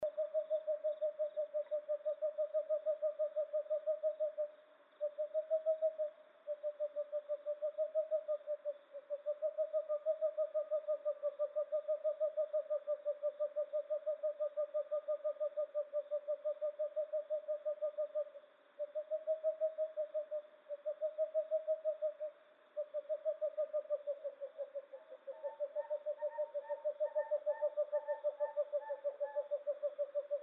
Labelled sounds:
Whiskered Screech Owl (Megascops trichopsis)
- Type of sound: song
- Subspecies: aspersus
- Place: Rucker Canyon, Chiricahua Mountains, United States
- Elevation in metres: 1800
- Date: 2015-05-30 19:51